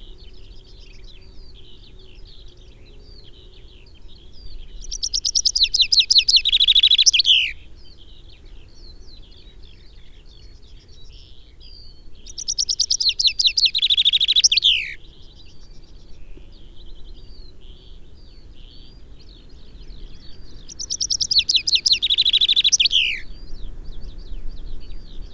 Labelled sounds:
Common Chaffinch (Fringilla coelebs)
- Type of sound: song